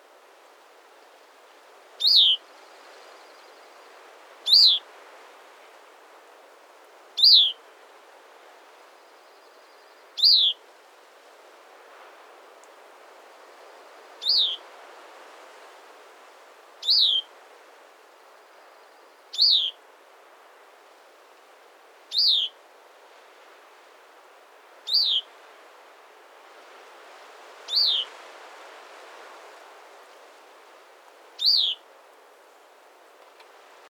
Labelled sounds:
Bicknell's Thrush (Catharus bicknelli)
- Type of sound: call